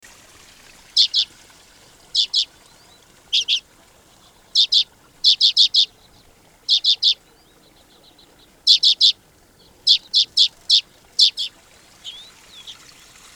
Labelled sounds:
Arctic Redpoll (Acanthis hornemanni)
- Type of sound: song
- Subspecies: exilipes
- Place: Safety Sound, Nome Census Area, Alaska, United States
- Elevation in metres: 0
- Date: 2013-05-24 14:10
- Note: group #7. Natural vocalizations; songs in flight from one of a group of 3-4 birds flying over a small patch of willows not far from the ocean. All visually confirmed as Hoary